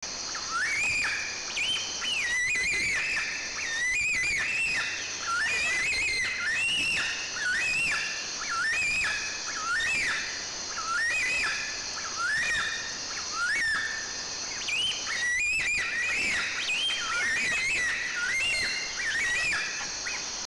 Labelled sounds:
Blue-throated Piping Guan (Pipile cumanensis)
- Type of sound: song, song (intense)
- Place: Rio Azul - RC Amarakaeri (Madre de Dios), Peru
- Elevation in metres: 400
- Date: 2008-05-06 16:00
- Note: After a successful attack by a black-and-white hawk eagle